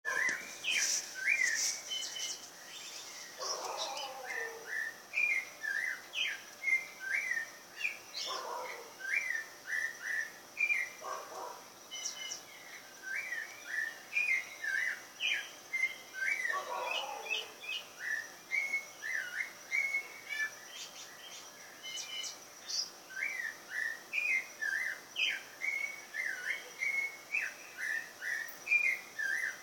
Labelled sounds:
Clay-colored Thrush (Turdus grayi)
- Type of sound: song
- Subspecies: grayi
- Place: Col. Santa Monica, San Pedro Sula, Cortés, Honduras
- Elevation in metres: 80
- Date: 2014-06-15 05:00